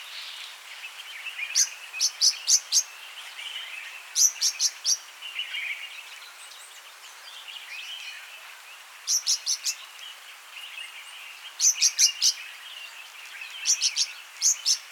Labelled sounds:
White-eyed Slaty Flycatcher (Melaenornis fischeri)
- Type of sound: call